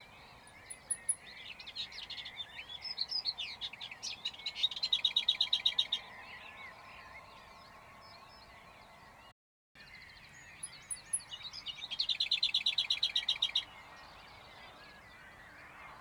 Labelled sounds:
Lesser Whitethroat (Curruca curruca)
- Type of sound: call, song
- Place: Hessay, York, England, United Kingdom
- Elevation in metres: 20
- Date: 2022-05-20 04:00